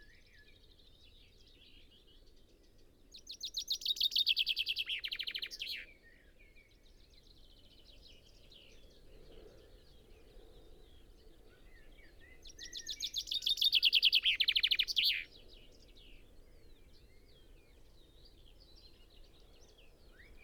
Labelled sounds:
Common Chaffinch (Fringilla coelebs)
- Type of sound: song